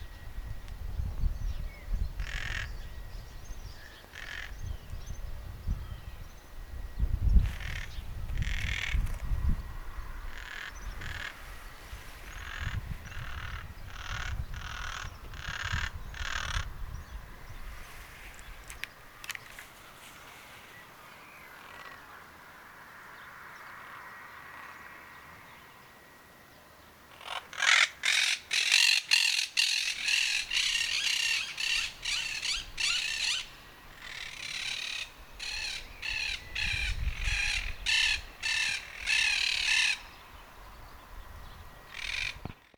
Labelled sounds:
Monk Parakeet (Myiopsitta monachus)